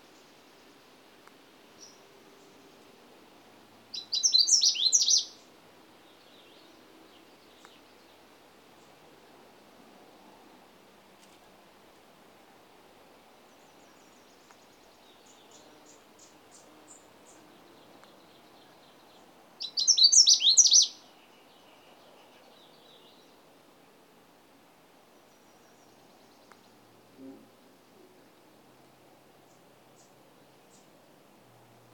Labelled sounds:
Canada Warbler (Cardellina canadensis)